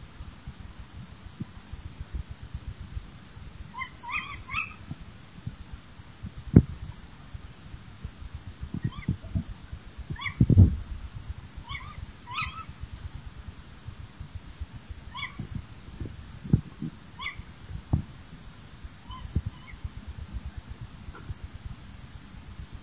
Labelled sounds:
Tawny Owl (Strix aluco)
- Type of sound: alarm call